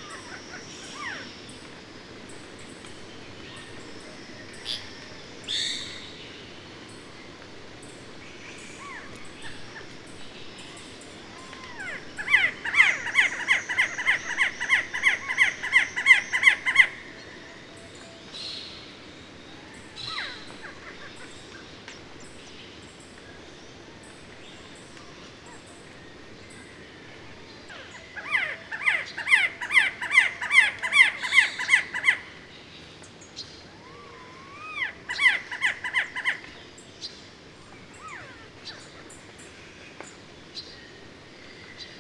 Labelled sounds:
White-tipped Quetzal (Pharomachrus fulgidus)